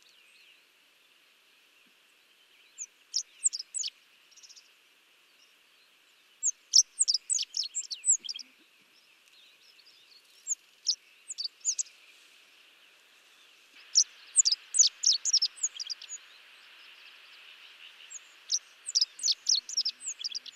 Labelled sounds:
Godlewski's Bunting (Emberiza godlewskii)
- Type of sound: song